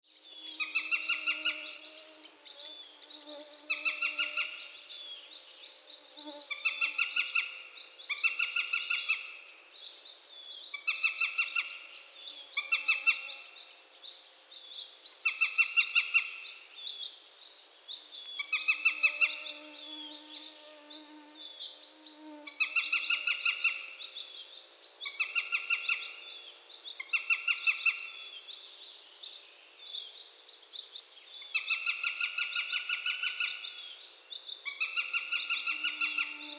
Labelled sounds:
Northern Goshawk (Accipiter gentilis)
- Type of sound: alarm call
- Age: adult
- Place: Hornborgasjön, Västra Götalands län, Sweden
- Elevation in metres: 120
- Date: 1970-06-28 00:00